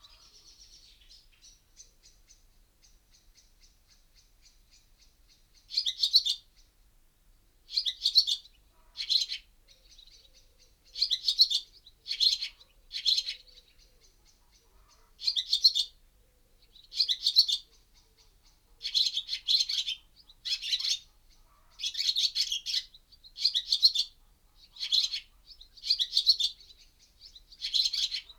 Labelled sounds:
Barn Swallow (Hirundo rustica)
- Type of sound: song